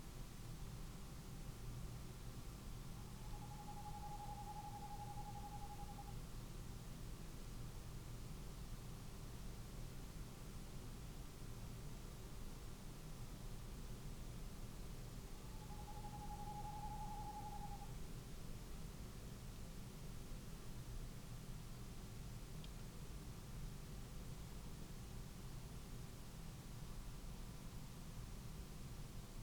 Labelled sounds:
Tawny Owl (Strix aluco)